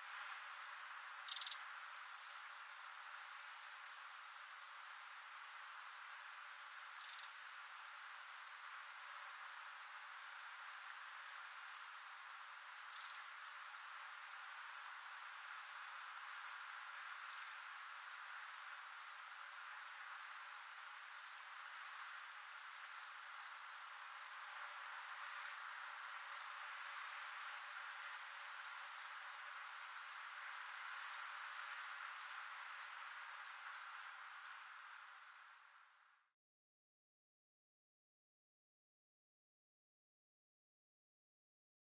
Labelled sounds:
Eurasian Wren (Troglodytes troglodytes)
- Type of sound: call